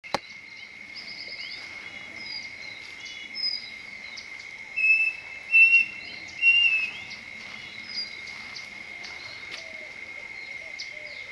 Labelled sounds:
Striped Cuckoo (Tapera naevia)
- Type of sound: call
- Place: El Zamorano, San Antonio de Oriente, Francisco Morazán, Honduras
- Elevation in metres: 800
- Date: 2018-04-07 07:30
- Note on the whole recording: Audio was extracted from video recorded with a Canon digital camera. Area is the corner of a sugar cane field with a small pond close by. Bird in question was calling from a Eucalyptus tree located at the farthest corner of the field. There is a "buffer" zone of growth between the field and pond. Bird was not spotted